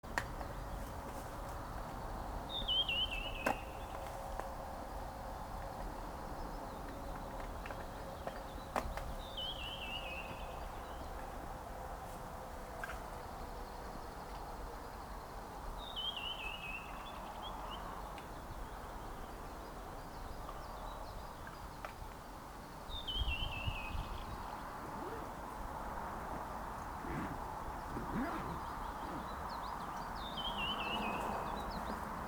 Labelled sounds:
Redwing (Turdus iliacus)
- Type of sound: song
- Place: Noyabrsk, Gorod Noyabr'sk, Yamalo-Nenetskiy, Russian Federation
- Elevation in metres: 100
- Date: 2018-06-07 07:00